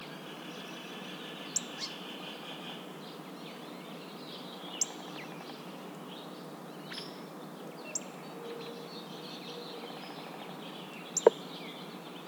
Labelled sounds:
Northern Cardinal (Cardinalis cardinalis)
- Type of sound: call
- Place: 4th and Juniper, Boulder, Boulder County, Colorado, United States
- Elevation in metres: 1700
- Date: 2013-04-03 07:25
- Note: Scolding chip calls from a bird in a nearby yard. (N Cardinal is very rare in northern Colorado). Low freq noise below 100Hz filtered